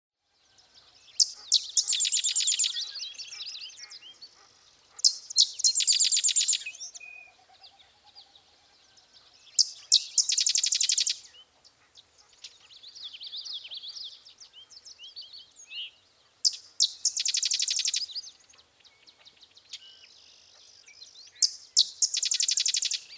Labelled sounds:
Sedge Wren (Cistothorus stellaris)
- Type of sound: song
- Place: Agassiz NWR, Minnesota, United States
- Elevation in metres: 340
- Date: 2011-05-29 10:15